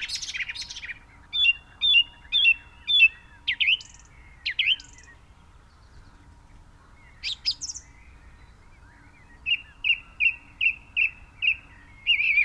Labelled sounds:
Song Thrush (Turdus philomelos)
- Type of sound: song